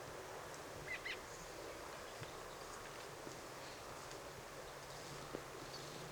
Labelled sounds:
Red-throated Thrush (Turdus ruficollis)
- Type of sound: call
- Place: Ikh-Uul, Zavkhan, Mongolia
- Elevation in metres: 2200
- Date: 2022-09-07 17:00